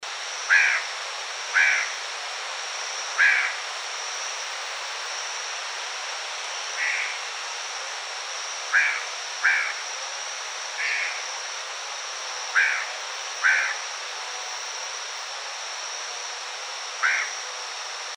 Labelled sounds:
Small Crow (Corvus samarensis)
- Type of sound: call
- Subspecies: samarensis
- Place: Ulot River, Paranas, Samar National Park, Eastern Visayas, Philippines
- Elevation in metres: 140
- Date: 2020-02-24 08:48